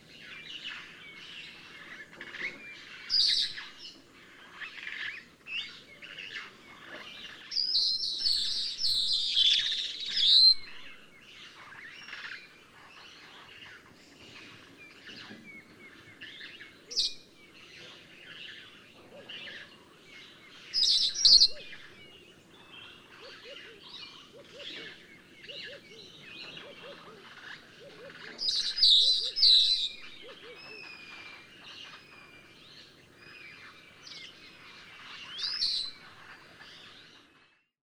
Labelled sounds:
Senegal Parrot (Poicephalus senegalus)
- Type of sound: call